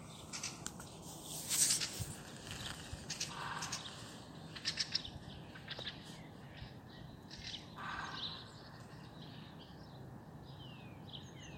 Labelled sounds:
Great Spotted Woodpecker (Dendrocopos major)
- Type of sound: drumming